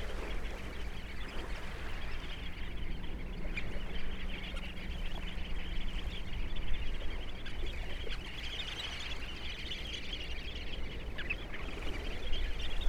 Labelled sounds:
Sanderling (Calidris alba)
- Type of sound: call